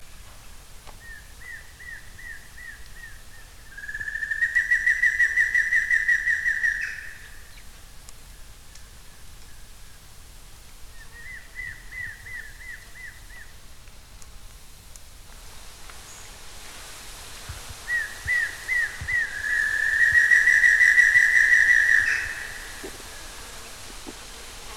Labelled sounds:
Giant Antshrike (Batara cinerea)